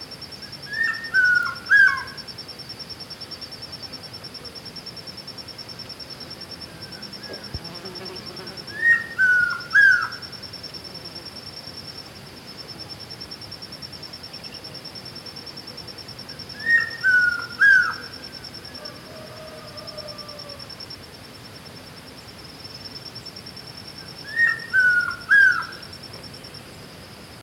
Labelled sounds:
Chestnut-crowned Antpitta (Grallaria ruficapilla)
- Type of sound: song